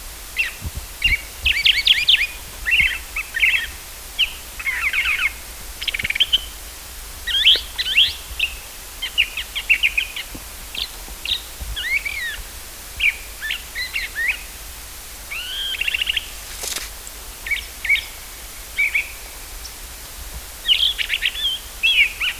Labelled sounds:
Crissal Thrasher (Toxostoma crissale)
- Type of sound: song